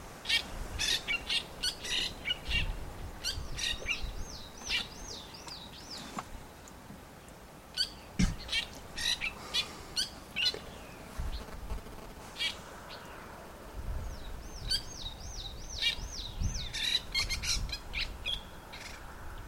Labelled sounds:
Fork-tailed Drongo (Dicrurus adsimilis)
- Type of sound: song
- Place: Ol Pajeta Conservancy, Laikipia, Kenya
- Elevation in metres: 1800
- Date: 2015-05-02 16:30